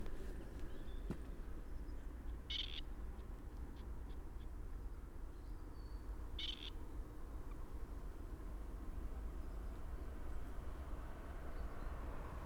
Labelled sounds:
Grey Partridge (Perdix perdix)
- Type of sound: call
- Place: Ryedale District, (near Weaverthorpe), North Yorkshire, England, United Kingdom
- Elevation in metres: 100
- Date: 2019-09-18 08:55
- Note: Grey partridge call ... parabolic ... not filtered ... background noise ... bit of a local rarity these days